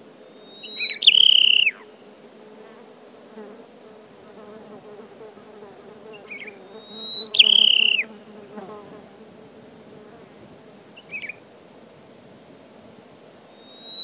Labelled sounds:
African Rock Pipit (Anthus crenatus)
- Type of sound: song